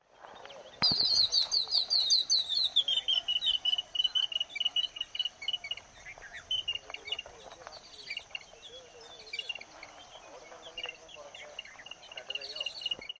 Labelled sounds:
Yellow-billed Babbler (Argya affinis)
- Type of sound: alarm call
- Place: Idukki, Kerala, India
- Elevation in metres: 500
- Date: 2015-09-20 07:00